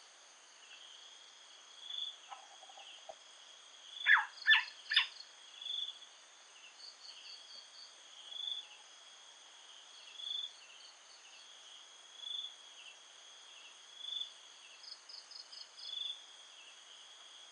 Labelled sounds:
Asian Barred Owlet (Glaucidium cuculoides)
- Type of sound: call